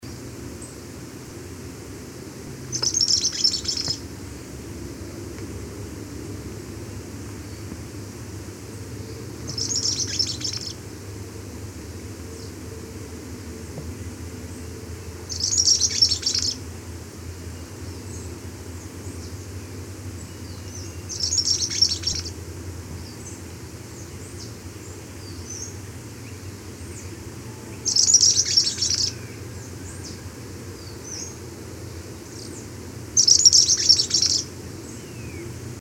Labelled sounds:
Black Flowerpiercer (Diglossa humeralis)
- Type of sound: song
- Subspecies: aterrima
- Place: Pichincha: Pasochoa, Ecuador
- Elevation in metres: 3300
- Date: 1993-01-27 08:28